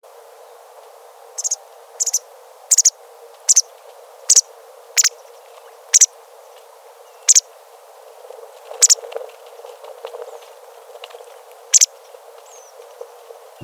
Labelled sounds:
White Wagtail (Motacilla alba)
- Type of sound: call
- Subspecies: alba
- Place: Novocheboksarsk, gorod Novocheboksarsk, Chuvashia, Russian Federation
- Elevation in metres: 80
- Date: 2014-09-02 08:00